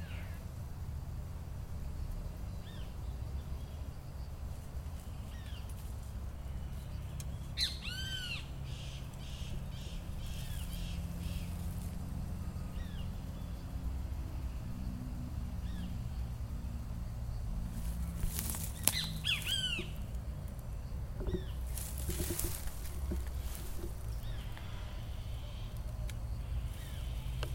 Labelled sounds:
Great Kiskadee (Pitangus sulphuratus)
- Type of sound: song